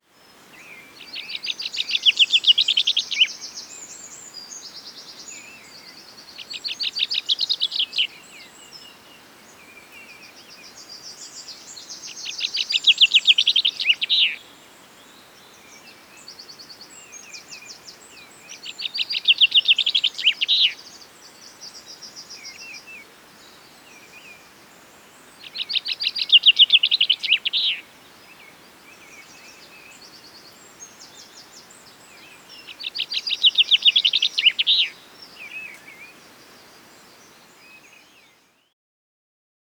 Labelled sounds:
Common Chaffinch (Fringilla coelebs)
- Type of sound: song
- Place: Teignbridge District (near Bovey Tracey), Devon, England, United Kingdom
- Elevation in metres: 280
- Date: 2017-03-11 07:00